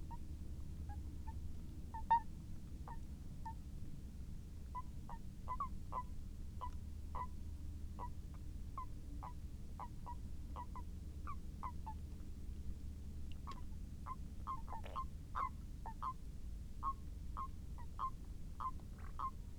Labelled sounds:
Common Toad (Bufo bufo)
- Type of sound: advertisement call